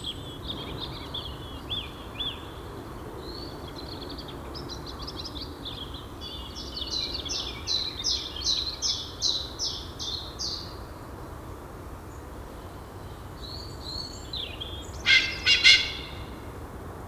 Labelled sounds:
Lady Amherst's Pheasant (Chrysolophus amherstiae)
- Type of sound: call